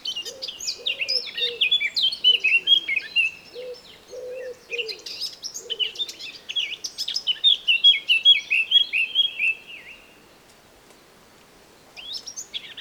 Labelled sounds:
Eurasian Blackcap (Sylvia atricapilla)
- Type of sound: song